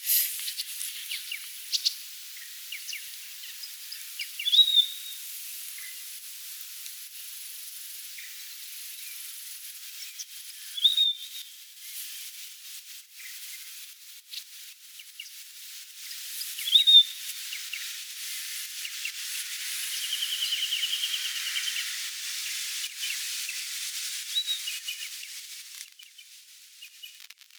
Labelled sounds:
Weebill (Smicrornis brevirostris)
- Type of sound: call
- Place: Perth, City of Perth, Western Australia, Australia
- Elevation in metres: 20
- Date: 2018-11-30 14:00
- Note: Calls from single individual about 10 meters away, perched in small tree about 2 meters above ground. Calls are four short light whistling twills, about 7 seconds apart